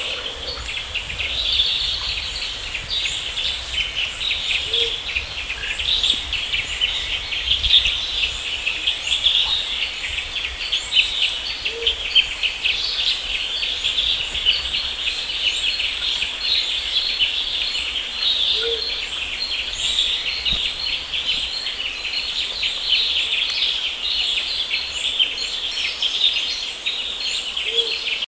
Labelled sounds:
Scaly Ground Roller (Geobiastes squamiger)
- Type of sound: song